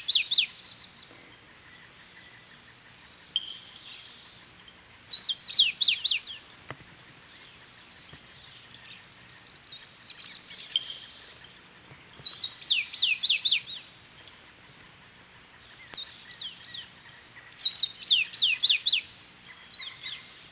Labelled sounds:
Yellow-breasted Brushfinch (Atlapetes latinuchus)
- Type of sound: song